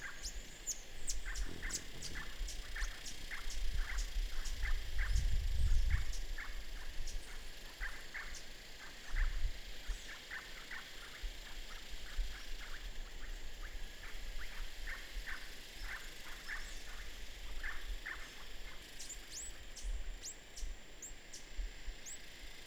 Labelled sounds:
Black-throated Mango (Anthracothorax nigricollis)
- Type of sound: call, song
- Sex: male
- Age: adult
- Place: Wayra reserve (near La Merced de Jondachi), Cantón Archidona, Napo, Ecuador
- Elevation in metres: 1300
- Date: 2023-09-26 09:30
- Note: One territorial male defending a feeder